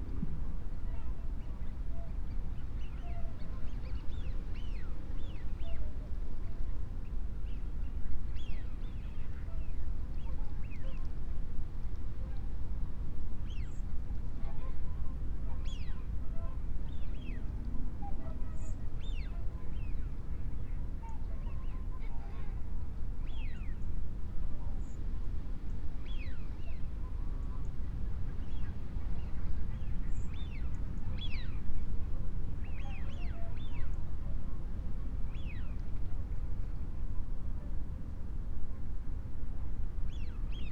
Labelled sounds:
Eurasian Wigeon (Mareca penelope)